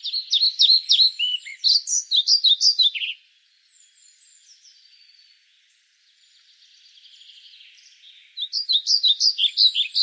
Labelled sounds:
European Pied Flycatcher (Ficedula hypoleuca)
- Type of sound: song